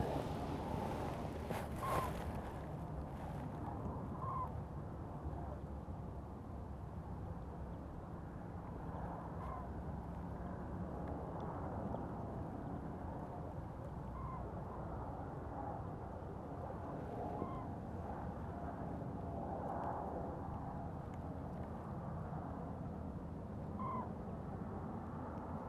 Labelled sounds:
Common Crane (Grus grus)
- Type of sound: flight call
- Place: Veselyanka, Zaporiz'kyi district, Zaporizhia Oblast, Ukraine
- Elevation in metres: 40
- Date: 2023-10-29 14:30